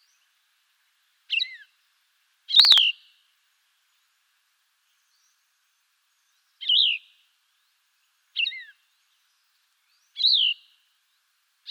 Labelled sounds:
Plumbeous Vireo (Vireo plumbeus)
- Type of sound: song